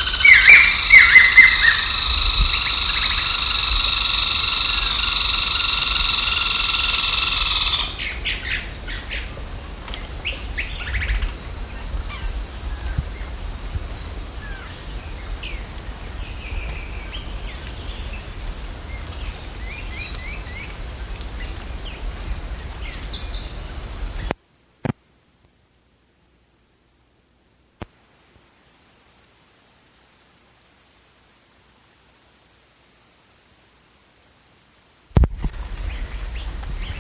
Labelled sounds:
Brown-rumped Foliage-gleaner (Automolus melanopezus)
- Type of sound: song